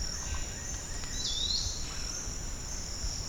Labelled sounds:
Forest Elaenia (Myiopagis gaimardii)
- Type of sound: call
- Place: Silves, Amazonas, Brazil
- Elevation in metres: 40
- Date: 2016-07-03 08:00